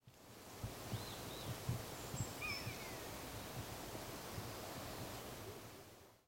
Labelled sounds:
Common Buzzard (Buteo buteo)
- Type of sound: call, flight call
- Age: adult
- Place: Alvega e Concavada (near Concavada), Abrantes, Santarém, Portugal
- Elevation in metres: 50
- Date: 2021-02-15 11:30